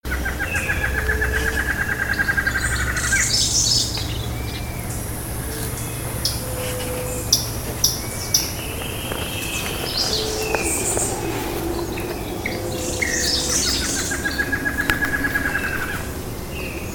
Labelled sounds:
Barred Antshrike (Thamnophilus doliatus)
- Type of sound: song
- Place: Carara National Park, Puntarenas Province, Costa Rica
- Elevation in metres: 20
- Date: 2020-03-03 07:30